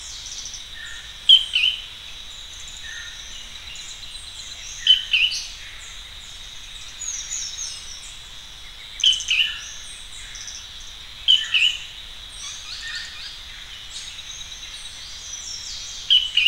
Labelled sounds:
Ferruginous Antbird (Drymophila ferruginea)
- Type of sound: song
- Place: Boa Nova humid area, Bahia, Brazil
- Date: 2004-02-06 08:30
- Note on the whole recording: ID certainty 100%. (Archiv. tape 309 side A track 10 seq. A)